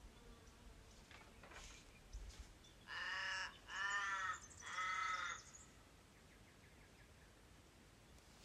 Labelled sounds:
Forest Raven (Corvus tasmanicus)
- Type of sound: call
- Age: adult
- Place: Yarrowitch, Walcha Council, New South Wales, Australia
- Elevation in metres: 1100
- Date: 2022-10-17 07:30
- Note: Adult Forest Raven foraging on open grass adjacent to Cedar Creek Lodge. Recorded on iPhone